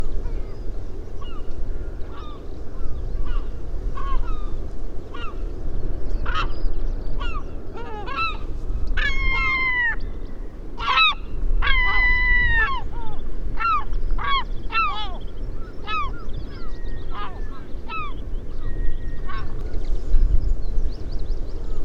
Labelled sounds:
European Herring Gull (Larus argentatus)
- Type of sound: flight call
- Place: Toe Head, County Cork, Ireland
- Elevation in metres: 30
- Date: 2021-04-24 10:00